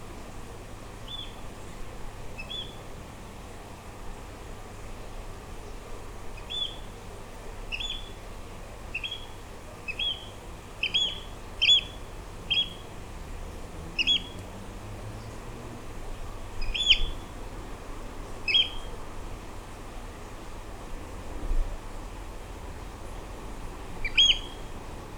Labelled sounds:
Eurasian Oystercatcher (Haematopus ostralegus)
- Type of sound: flight call, nocturnal flight call
- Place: Great Britain (near Winchester), Hampshire, England, United Kingdom
- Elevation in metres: 40
- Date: 2020-08-03 01:55